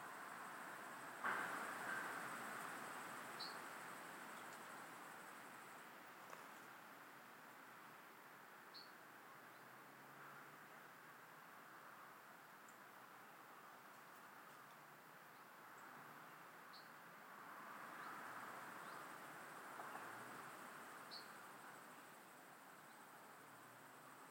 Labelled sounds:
Yellowhammer (Emberiza citrinella)